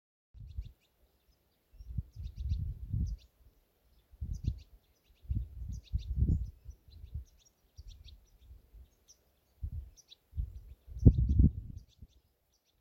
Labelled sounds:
European Goldfinch (Carduelis carduelis)
- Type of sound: begging call, call
- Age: juvenile
- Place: Spezzano Piccolo, Cosenza, Calabria, Italy
- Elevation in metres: 1300
- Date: 2020-09-01 17:50